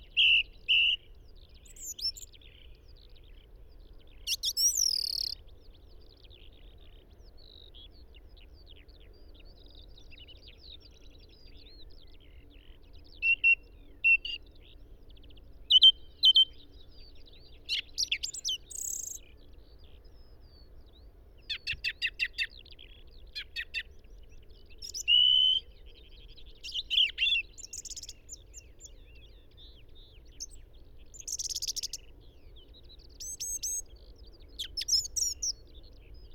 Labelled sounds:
Song Thrush (Turdus philomelos)
- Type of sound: song